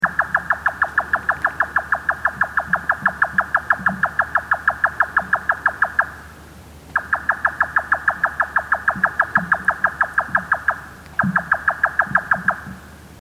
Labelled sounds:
Grey Nightjar (Caprimulgus jotaka)
- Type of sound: song
- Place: Tambon Tha Sala, Amphoe Phu Ruea, Chang Wat Loei, Thailand
- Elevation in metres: 1500
- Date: 2017-02-08 06:00